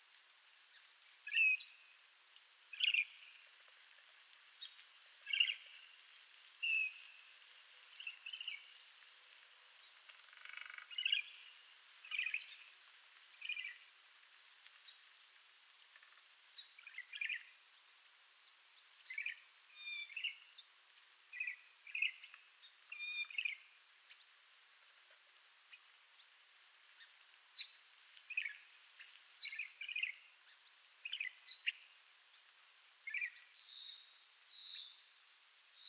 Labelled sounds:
Loggerhead Shrike (Lanius ludovicianus)